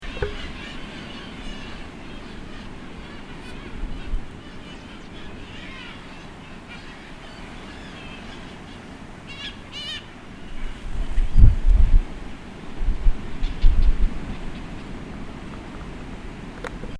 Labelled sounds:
Black-legged Kittiwake (Rissa tridactyla)
- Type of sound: call, flight call
- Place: Aberdeenshire, Scotland, United Kingdom
- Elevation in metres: 10
- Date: 2019-07-03 17:30